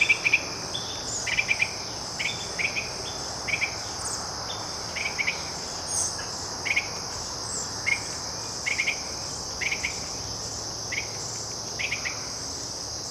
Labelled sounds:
Carolina Wren (Thryothorus ludovicianus)
- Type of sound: alarm call
- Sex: female
- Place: Middletown, Monmouth County, New Jersey, United States
- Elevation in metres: 30
- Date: 2016-08-07 07:17
- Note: adult female alarm calls, in yard near the the house